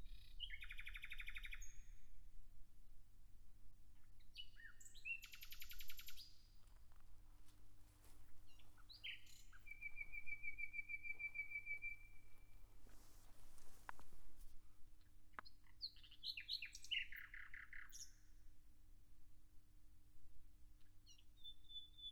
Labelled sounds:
Common Nightingale (Luscinia megarhynchos)
- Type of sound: song